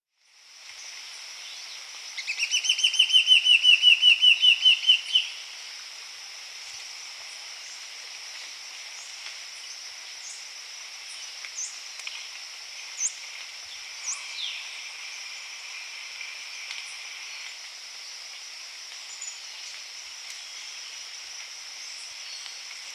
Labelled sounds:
Yellow-cheeked Becard (Pachyramphus xanthogenys)
- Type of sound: song
- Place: Abra Patricia road, San Martín, Peru
- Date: 2007-12-31 14:45
- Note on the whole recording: ID certainty 100%. (Archiv. tape 524 side A track 58 seq. A)